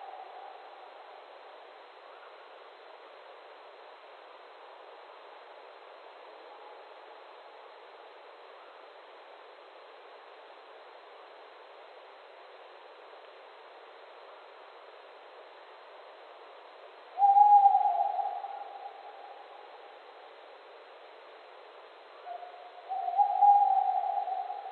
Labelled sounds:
Tawny Owl (Strix aluco)
- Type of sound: song